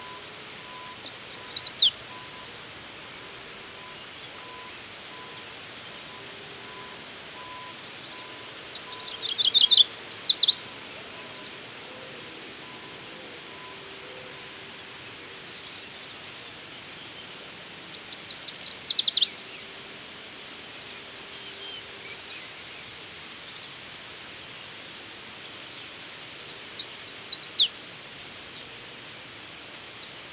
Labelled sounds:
American Yellow Warbler (Setophaga aestiva)
- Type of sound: song
- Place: Grey Cloud Dunes SNA, Washington, Minnesota, United States
- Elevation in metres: 220
- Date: 2011-06-18 07:53